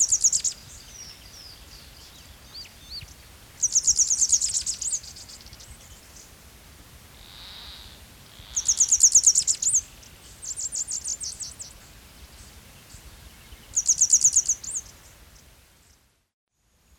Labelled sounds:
Rusty Flowerpiercer (Diglossa sittoides)
- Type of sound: song